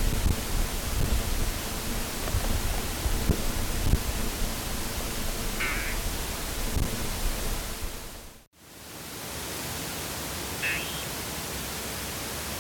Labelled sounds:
Steinbach's Canastero (Pseudasthenes steinbachi)
- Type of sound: call